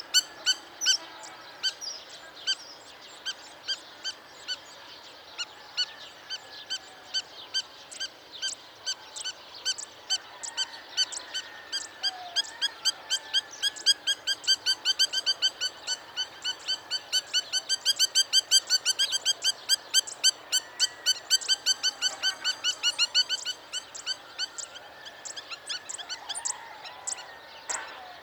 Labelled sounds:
Spur-winged Lapwing (Vanellus spinosus)
- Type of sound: alarm call